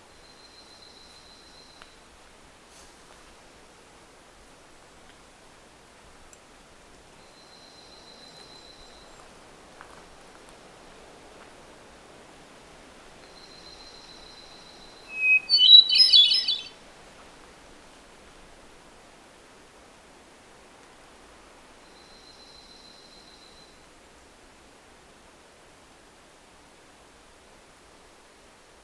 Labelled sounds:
Hermit Thrush (Catharus guttatus)
- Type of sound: song